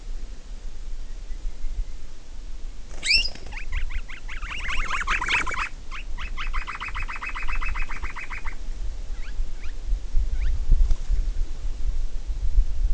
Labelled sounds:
Yellow-throated Miner (Manorina flavigula)
- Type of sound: alarm call
- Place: Thomson's Creek, Sturt National Park (near Tibooburra), New South Wales, Australia
- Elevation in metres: 130
- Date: 2012-06-29 10:00